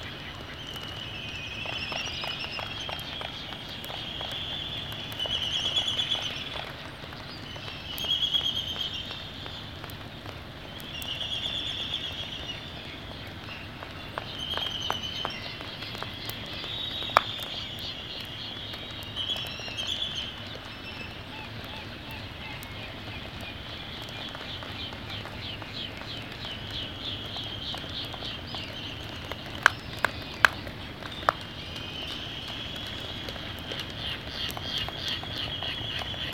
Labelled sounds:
Laysan Albatross (Phoebastria immutabilis)